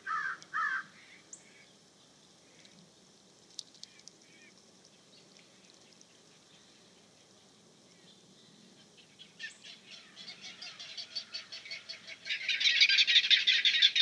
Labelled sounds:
Clapper Rail (Rallus crepitans)